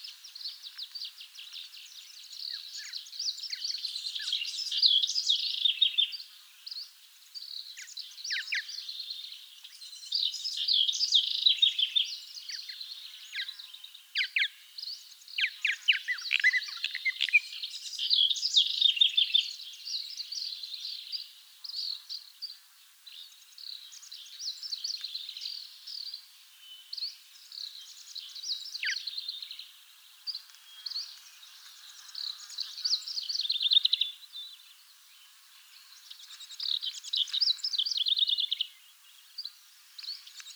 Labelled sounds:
American Dusky Flycatcher (Empidonax oberholseri)
- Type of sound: song